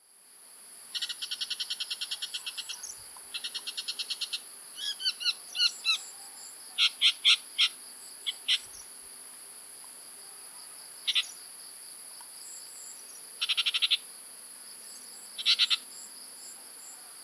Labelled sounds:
Burmese Shrike (Lanius collurioides)
- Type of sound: call
- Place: Nong Pen, Vientiane Prefecture, Laos
- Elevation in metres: 170
- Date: 2021-09-12 07:00